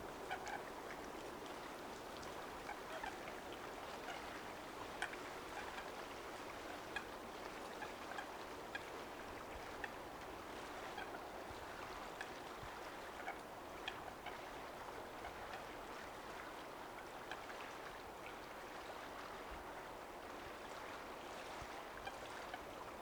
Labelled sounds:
American Coot (Fulica americana)
- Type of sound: call